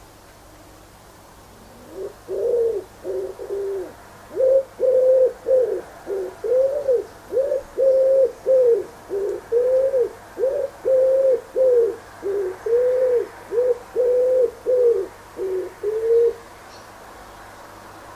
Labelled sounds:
Common Wood Pigeon (Columba palumbus)
- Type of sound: song
- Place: Pléhédel, Côtes-d'Armor, Bretagne, France
- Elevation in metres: 90
- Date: 2020-08-18 07:30
- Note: One of the first singers in the morning